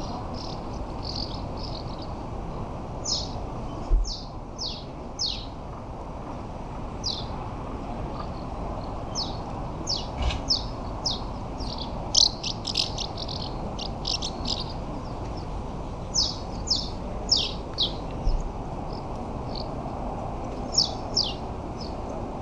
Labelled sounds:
Common House Martin (Delichon urbicum)
- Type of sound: call